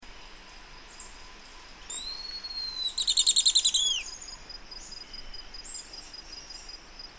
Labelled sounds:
Scarlet-breasted Fruiteater (Pipreola frontalis)
- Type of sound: song?
- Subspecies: squamipectus
- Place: Puerto Minero, Zamora-Chinchipe, Ecuador
- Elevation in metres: 1400
- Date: 2012-04-07 08:50
- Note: natural vocalization from the male of a pair of birds singing from about 4m up in tall foothill forest along a road